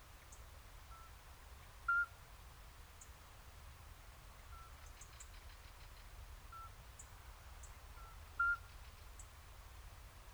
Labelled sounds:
Iberian Midwife Toad (Alytes cisternasii)
- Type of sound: advertisement call